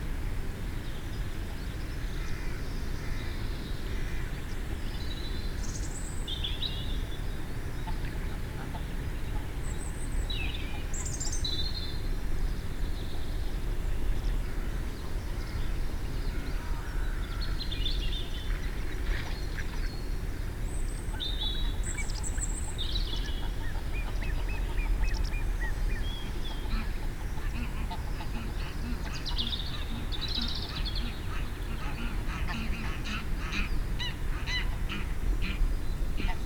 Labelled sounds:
Greylag Goose (Anser anser)
- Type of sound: call